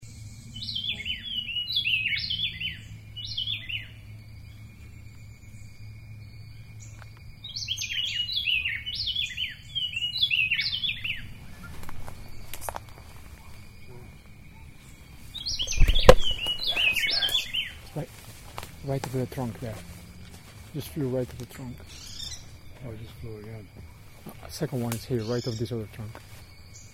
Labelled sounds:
Speckle-breasted Wren (Pheugopedius sclateri)
- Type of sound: call, song
- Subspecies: columbianus
- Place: Laguna de Pedro Palo, Cundinamarca, Colombia
- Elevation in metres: 2000
- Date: 2012-03-17 10:00